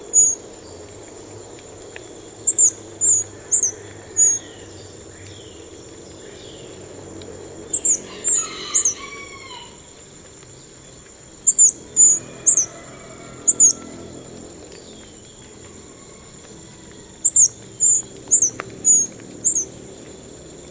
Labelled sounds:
Rufous-tailed Hummingbird (Amazilia tzacatl)
- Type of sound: song